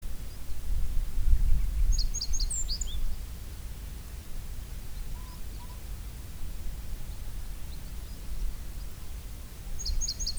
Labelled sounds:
Japanese Reed Bunting (Emberiza yessoensis)
- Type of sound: song
- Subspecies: continentalis
- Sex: male
- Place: Khasanskiy rayon, Primorskiy kray, Russian Federation
- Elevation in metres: 130
- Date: 2015-05-28 10:00